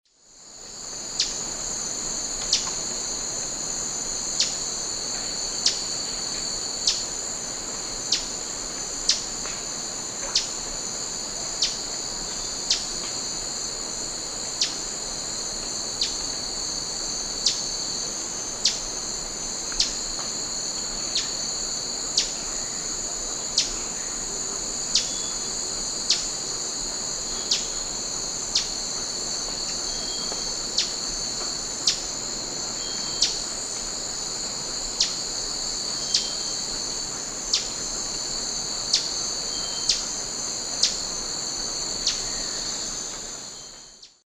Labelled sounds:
Grey-breasted Sabrewing (Campylopterus largipennis)
- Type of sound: song
- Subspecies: aequatorialis
- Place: Napo: ‘Jatun Sacha Biological Station’ area, right bank of Río Napo, Ecuador
- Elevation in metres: 400
- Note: Moore et al. 2013: Bird Sounds of Ecuador DVD. Perched bird